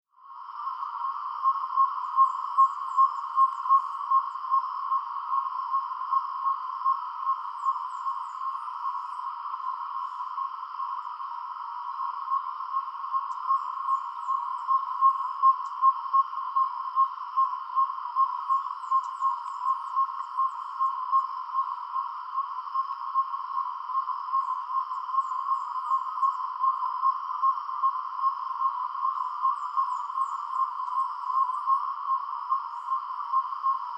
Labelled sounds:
Costa Rican Pygmy Owl (Glaucidium costaricanum)
- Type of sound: song
- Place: area around Kiri lodge near Tapantí NP, Cartago, Costa Rica
- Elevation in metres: 1200
- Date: 2010-03-15 17:30